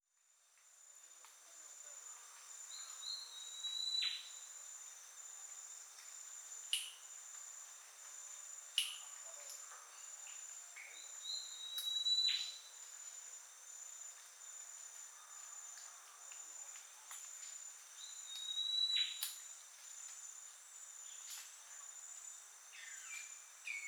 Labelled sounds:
Mangrove Whistler (Pachycephala cinerea)
- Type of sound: subsong
- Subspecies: cinerea
- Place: Wright Myo, South Andaman (near Wright Myo RV), Andaman and Nicobar Islands, India
- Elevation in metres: 0
- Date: 2022-12-12 15:30